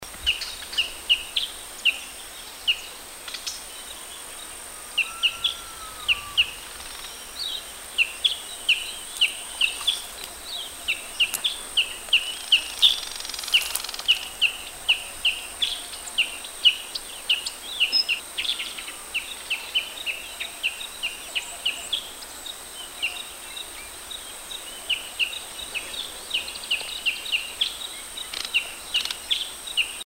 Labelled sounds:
Malagasy Bulbul (Hypsipetes madagascariensis)
- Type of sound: song
- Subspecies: madagascariensis
- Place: Isalo National Park, Isalo, Madagascar
- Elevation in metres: 800
- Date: 2013-11-09 06:00